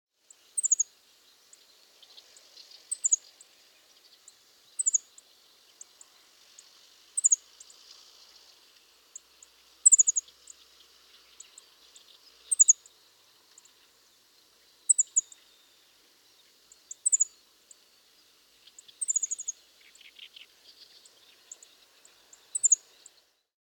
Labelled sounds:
Meadow Bunting (Emberiza cioides)
- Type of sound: call
- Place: Karuizawa fields, Nagano Prefecture, Japan
- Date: 2015-05-18 13:00